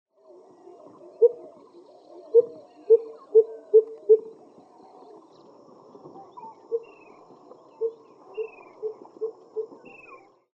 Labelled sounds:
Lesser Coucal (Centropus bengalensis)